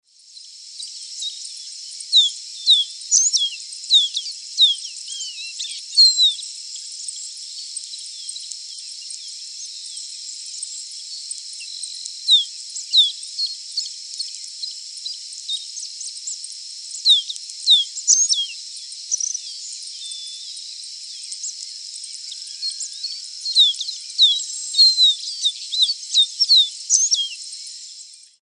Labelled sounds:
Chestnut Seedeater (Sporophila cinnamomea)
- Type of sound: song
- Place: Soriano, Rio Negro, Uruguay
- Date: 2003-11-16